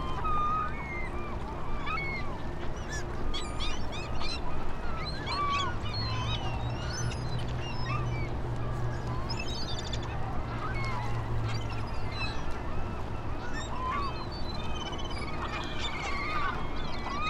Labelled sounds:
Short-billed Gull (Larus brachyrhynchus)
- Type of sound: call